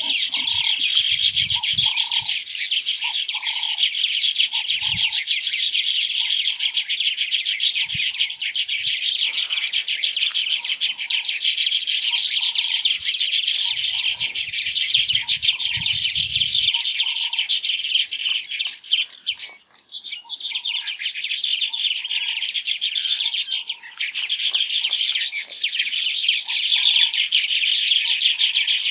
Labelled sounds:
Green-capped Eremomela (Eremomela scotops)
- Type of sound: call